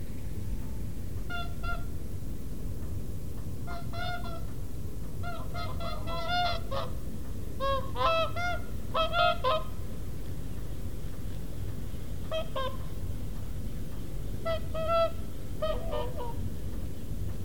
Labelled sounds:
Whooper Swan (Cygnus cygnus)
- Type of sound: flight call, nocturnal flight call
- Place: Great Britain (near Hunmanby), North Yorkshire, England, United Kingdom
- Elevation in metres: 60
- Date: 2021-03-22 01:06